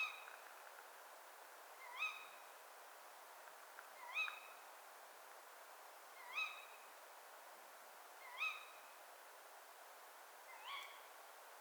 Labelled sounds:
Tawny Owl (Strix aluco)